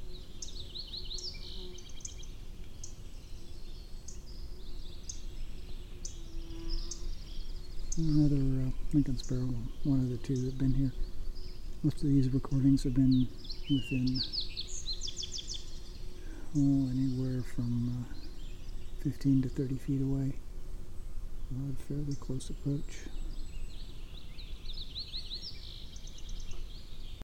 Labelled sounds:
Lincoln's Sparrow (Melospiza lincolnii)
- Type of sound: song